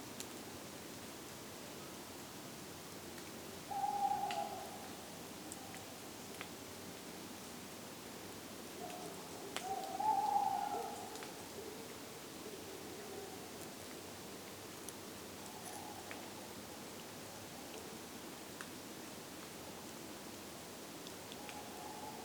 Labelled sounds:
Tawny Owl (Strix aluco)
- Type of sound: song